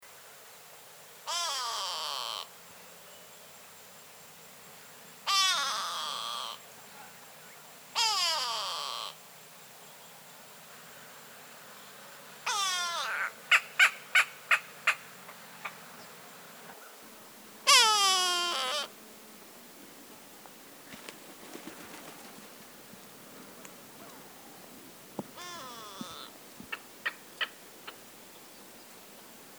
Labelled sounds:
Grey Go-away-bird (Crinifer concolor)
- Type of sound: call
- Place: Mjejane Private Game Reserve, Hectorspruit, Mpumalanga, South Africa
- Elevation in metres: 220
- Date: 2017-07-06 16:00
- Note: A composite track, cut together from various clips of the same birds. At first one is calling alone, then a second bird arrives and is greeted with specific calls. About 10 m up